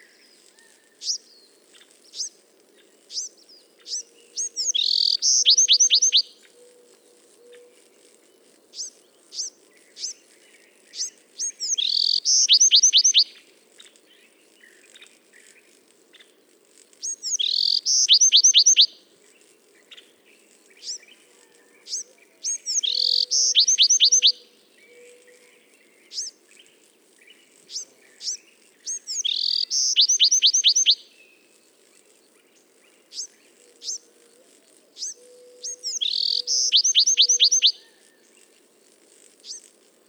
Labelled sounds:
Bewick's Wren (Thryomanes bewickii)